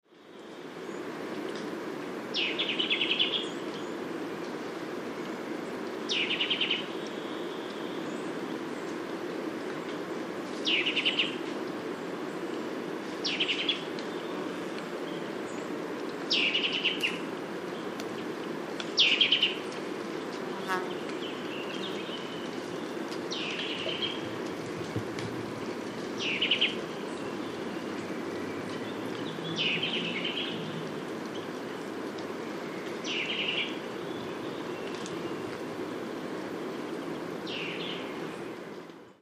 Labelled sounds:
Common Chaffinch (Fringilla coelebs)
- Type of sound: call
- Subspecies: maderensis
- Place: Nogueira, Parque Natural do Ribeiro Frio, Madeira, Portugal
- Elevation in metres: 500
- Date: 2011-09-03 11:04